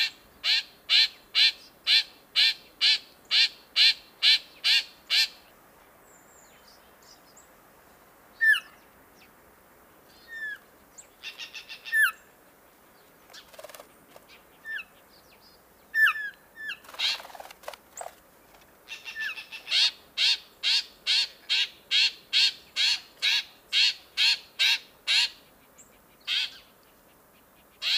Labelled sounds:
Audubon's Oriole (Icterus graduacauda)
- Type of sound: call